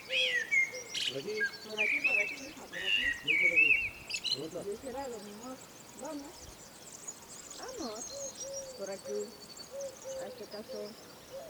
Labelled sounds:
Common Blackbird (Turdus merula)
- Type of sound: song